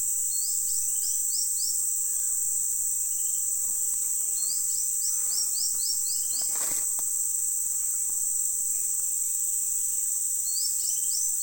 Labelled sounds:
Red-throated Sunbird (Anthreptes rhodolaemus)
- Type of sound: song